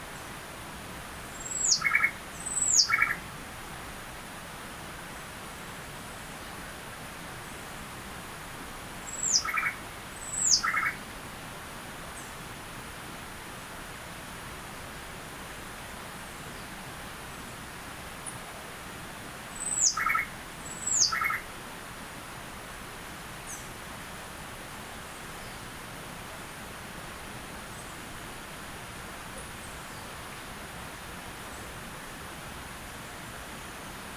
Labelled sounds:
Bay Wren (Cantorchilus nigricapillus)